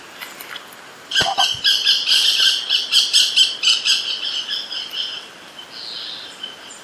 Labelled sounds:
White-eared Parakeet (Pyrrhura leucotis)
- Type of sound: flight call, song
- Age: adult
- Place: Reserva Natural da Vale - Linhares, Espirito Santo, Brazil
- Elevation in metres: 70
- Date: 2019-10-18 9:11